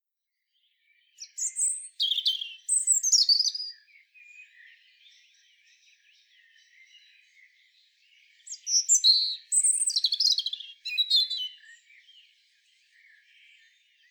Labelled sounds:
European Robin (Erithacus rubecula)
- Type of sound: song
- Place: Essen-Werden, Ruhrgebiet, Nordrhein-Westfalen, Germany
- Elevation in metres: 90
- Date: 2016-07-03 04:58